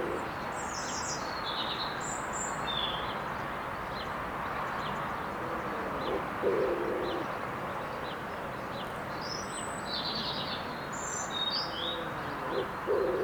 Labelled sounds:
Common Wood Pigeon (Columba palumbus)
- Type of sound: song